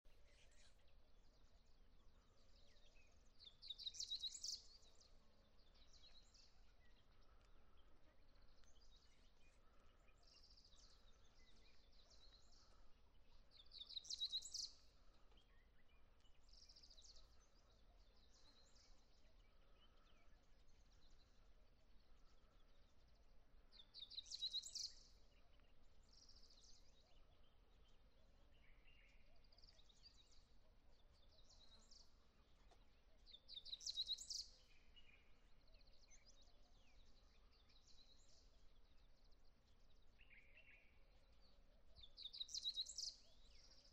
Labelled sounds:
Cinnamon-breasted Bunting (Emberiza tahapisi)
- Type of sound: song
- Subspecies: arabica
- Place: Ayn Tobruq, Dhofar Governorate, Oman
- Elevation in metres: 110
- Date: 2015-09-23 08:00